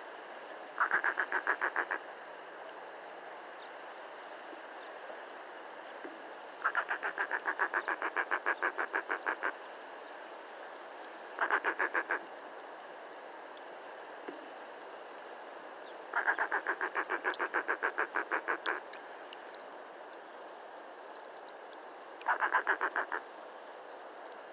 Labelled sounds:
Roseate Spoonbill (Platalea ajaja)
- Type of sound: call